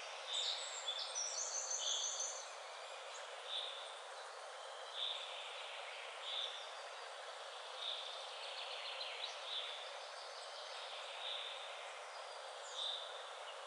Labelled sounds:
Common Chaffinch (Fringilla coelebs)